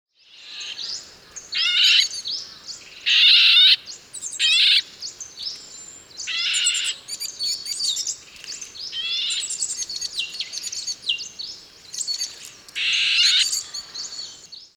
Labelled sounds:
Kashmir Nuthatch (Sitta cashmirensis)
- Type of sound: call
- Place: Yusmarg, Kashmir, India
- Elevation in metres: 2400
- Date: 2019-06-26 08:00
- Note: Calls from the female of a pair of birds, responding to playback of Collared Owlet, along with a large group of tits and other birds. While calling the bird was moving at mid-height on a tall spruce tree